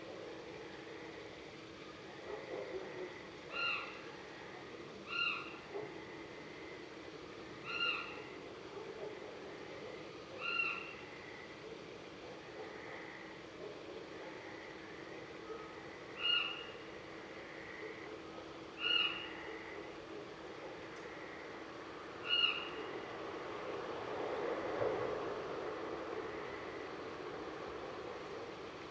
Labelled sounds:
Little Owl (Athene noctua)
- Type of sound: call
- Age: adult
- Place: Baix Camp (near Riudecols), Tarragona, Catalunya, Spain
- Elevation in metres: 320
- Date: 2020-04-03 23:30